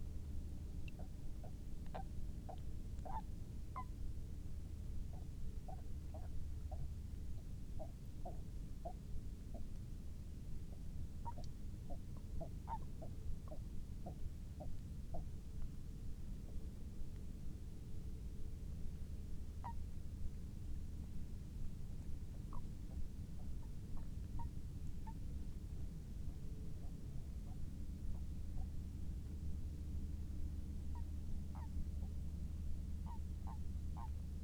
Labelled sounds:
Common Toad (Bufo bufo)
- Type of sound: advertisement call